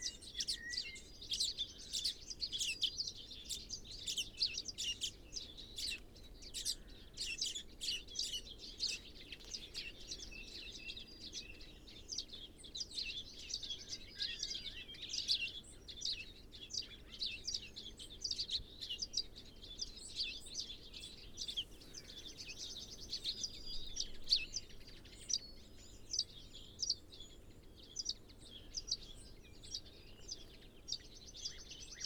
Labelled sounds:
Common Linnet (Linaria cannabina)
- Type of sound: call